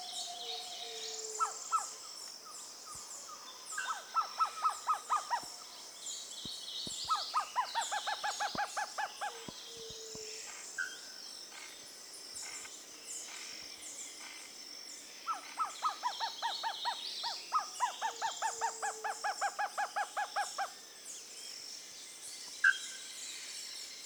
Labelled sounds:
Green-backed Trogon (Trogon viridis)
- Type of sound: song